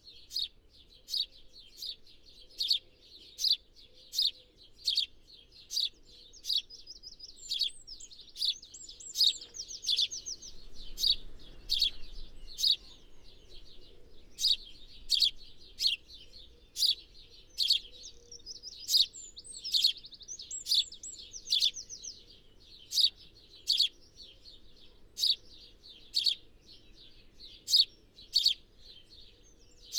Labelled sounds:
House Sparrow (Passer domesticus)
- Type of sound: call